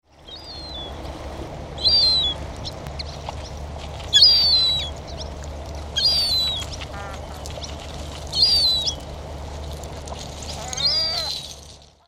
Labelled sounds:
Yellow-legged Gull (Larus michahellis)
- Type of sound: begging call, call
- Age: juvenile
- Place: Enseada de Espiñeiro, Arousa, Pontevedra, Galicia, Spain
- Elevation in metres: 0
- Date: 2022-07-19 19:00